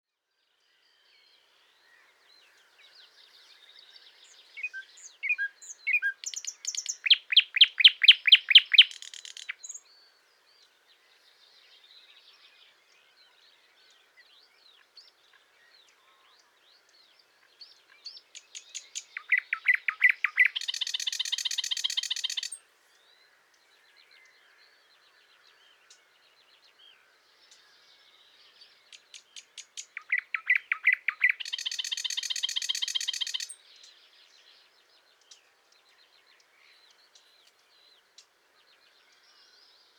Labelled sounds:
Thrush Nightingale (Luscinia luscinia)
- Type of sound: call, song
- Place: North of Öland, Borgholm Municipality, Kalmar län, Sweden
- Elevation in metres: 0
- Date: 2022-05-23 07:30